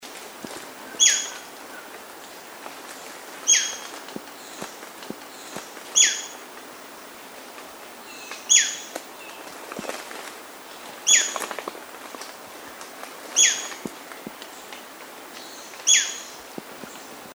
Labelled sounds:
Russet-winged Spadebill (Platyrinchus leucoryphus)
- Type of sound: call
- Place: Boraceia Biological Station, SP state, Brazil
- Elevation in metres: 950
- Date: 1998-05-02 07:20